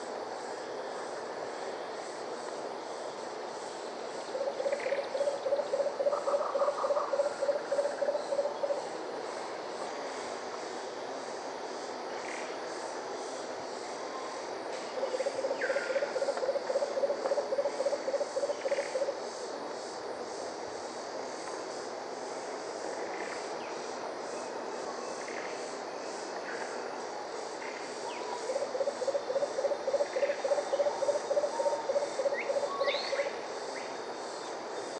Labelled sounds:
Lemon-throated Barbet (Eubucco richardsoni)
- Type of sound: song